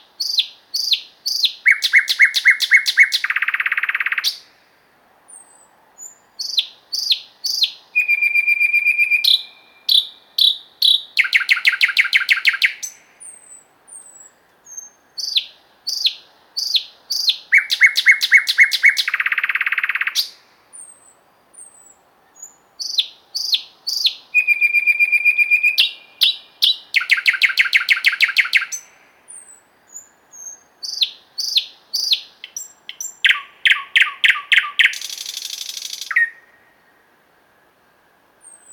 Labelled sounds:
Thrush Nightingale (Luscinia luscinia)
- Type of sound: song